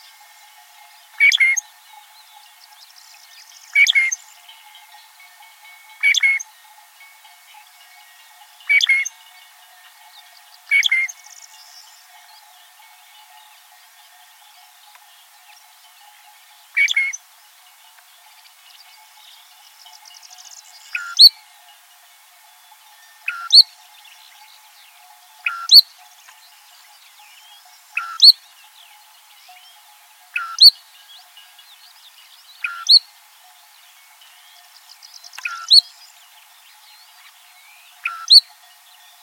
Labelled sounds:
Iberian Grey Shrike (Lanius meridionalis)
- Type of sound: call